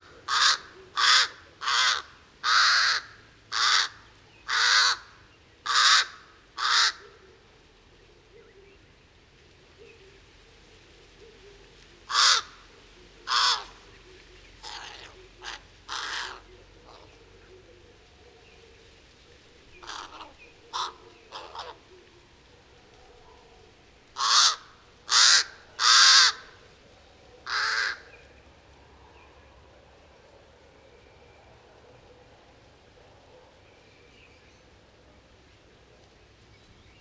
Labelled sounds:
Pied Crow (Corvus albus)
- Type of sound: call
- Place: Chisipite, Harare, Zimbabwe
- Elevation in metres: 1500
- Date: 1995-04-02 07:00